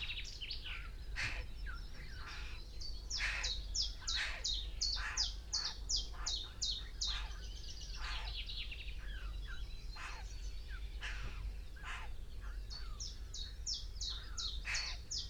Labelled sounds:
Carrion Crow (Corvus corone)